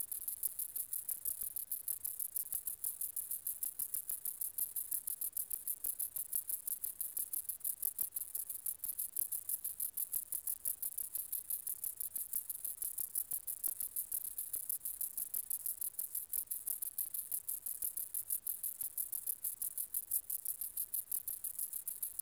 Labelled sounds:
Stripe-winged Grasshopper (Stenobothrus lineatus)
- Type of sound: courtship song